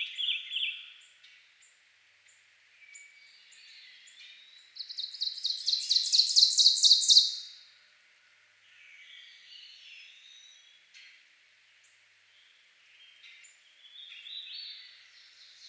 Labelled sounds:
Ovenbird (Seiurus aurocapilla)
- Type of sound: song